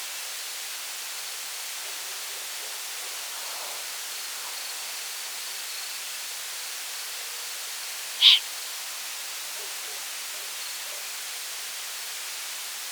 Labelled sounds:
Eurasian Eagle-Owl (Bubo bubo)
- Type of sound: begging call
- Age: juvenile
- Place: Tudela (near Ablitas), Navarra, Navarra, Spain
- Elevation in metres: 380
- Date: 2018-07-03 07:00